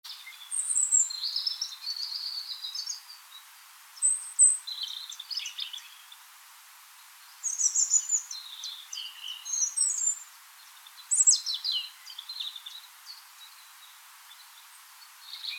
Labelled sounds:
European Robin (Erithacus rubecula)
- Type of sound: song
- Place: augsburg-siebentischwald-ehem. behringer hof, Germany
- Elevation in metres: 500
- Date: 2017-03-28 11:00